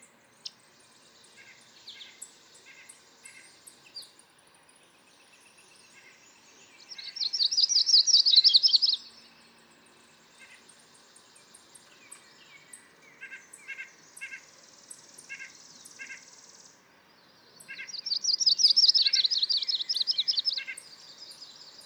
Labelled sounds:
Myrtle Warbler (Setophaga coronata)
- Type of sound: song